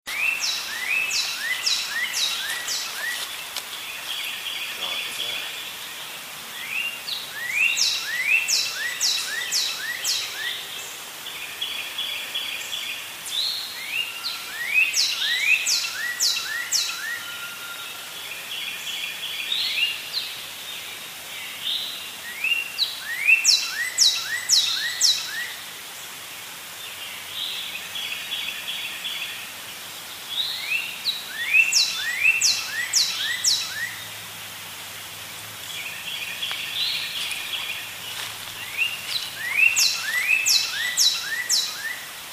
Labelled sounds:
Northern Cardinal (Cardinalis cardinalis)
- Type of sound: song
- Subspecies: cardinalis
- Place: Big Creek, Cumming, Georgia, United States
- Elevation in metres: 300
- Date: 2009-06-03 08:45